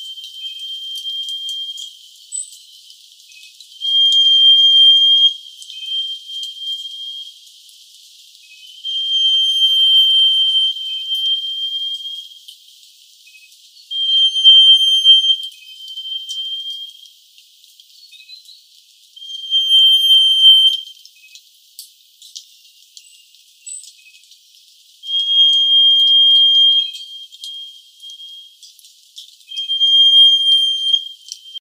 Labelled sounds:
Green Cochoa (Cochoa viridis)
- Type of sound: song